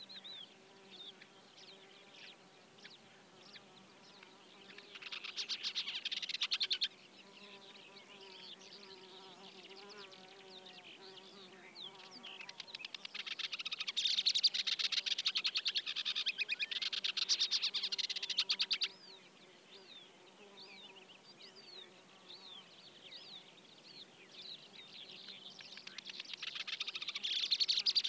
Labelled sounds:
Sykes's Warbler (Iduna rama)
- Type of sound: song